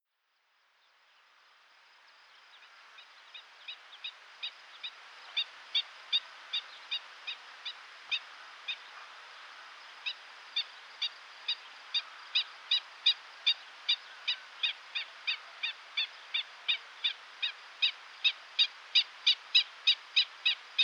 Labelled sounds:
Black-winged Stilt (Himantopus himantopus)
- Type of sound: alarm call
- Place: Achaia, Western Greece, Peloponnisos Dytiki Ellada ke Ionio, Greece
- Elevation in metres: 0
- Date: 2017-08-04 08:12